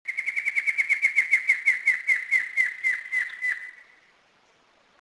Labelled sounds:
Buff-throated Woodcreeper (Xiphorhynchus guttatus)
- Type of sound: call
- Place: Chalalan Lodge, Madidi National Park, La Paz, Bolivia
- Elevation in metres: 370
- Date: 2010-08-04 08:00